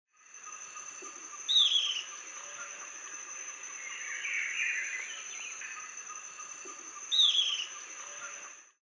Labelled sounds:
Euler's Flycatcher (Lathrotriccus euleri)
- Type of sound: call
- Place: Mozeskreek area, W Suriname, Suriname
- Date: 2014-03-10 08:30